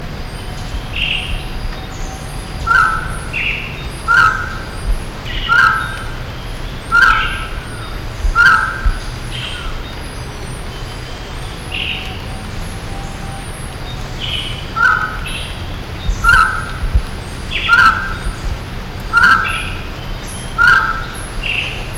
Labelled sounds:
Highland Tinamou (Nothocercus bonapartei)
- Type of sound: song
- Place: Rancho Grande area, Aragua, Venezuela
- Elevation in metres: 1200
- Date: 1995-03-26 07:15
- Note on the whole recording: ID certainty 100%. (Archiv. tape 16 side B track 2 seq. A)